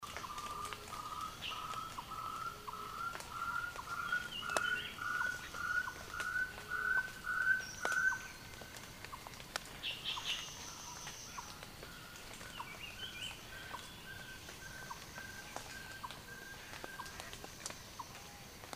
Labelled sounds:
Taiwan Partridge (Arborophila crudigularis)
- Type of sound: song
- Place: Huben, Taiwan
- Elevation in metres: 270
- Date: 2009-04-27 07:30